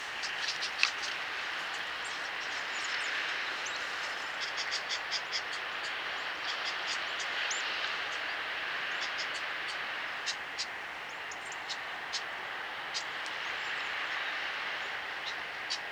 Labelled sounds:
Eurasian Reed Warbler (Acrocephalus scirpaceus)
- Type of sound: call
- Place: Arrondissement de Quimper (near Île-de-Sein), Finistère, Bretagne, France
- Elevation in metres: 10
- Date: 2023-09-29 10:30